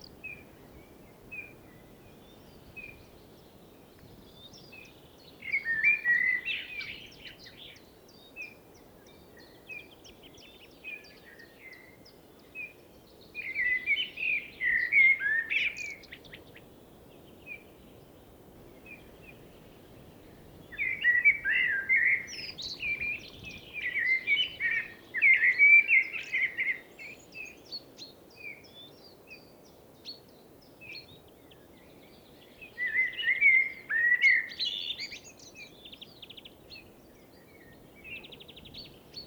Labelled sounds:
Common Blackbird (Turdus merula)
- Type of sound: song